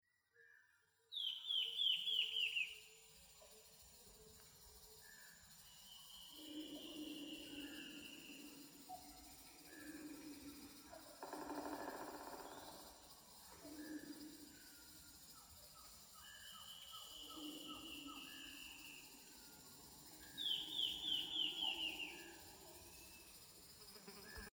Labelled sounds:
Duida Woodcreeper (Lepidocolaptes duidae)
- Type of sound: song
- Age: adult
- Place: Finca El Porvenir, Puerto Losada, Colombia
- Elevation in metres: 360
- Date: 2021-01-03 07:00